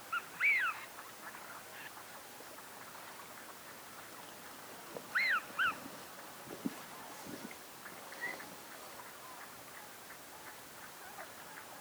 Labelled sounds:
Eurasian Wigeon (Mareca penelope)
- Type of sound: call